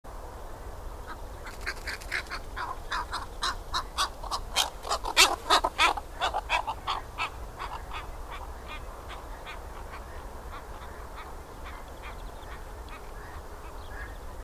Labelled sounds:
Western Cattle Egret (Bubulcus ibis)
- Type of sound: flight call
- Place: espartinas, sevilla, andalucía, Spain
- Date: 2017-01-20